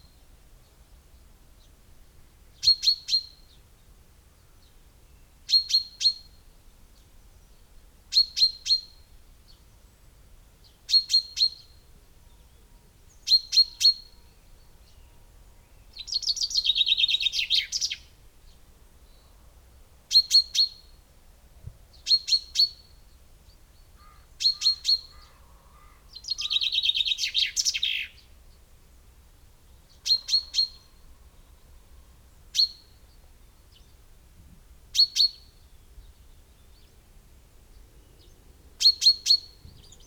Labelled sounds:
Common Chaffinch (Fringilla coelebs)